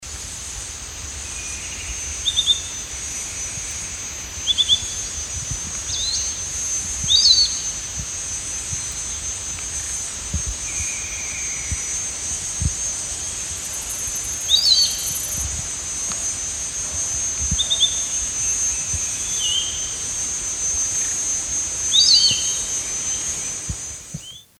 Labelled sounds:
Piratic Flycatcher (Legatus leucophaius)
- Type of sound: song
- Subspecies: leucophaius
- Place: Orellana: 'Maxus' road km 37 (27 km SSE Pompeya), Ecuador
- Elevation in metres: 250
- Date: 1994-11-13 12:25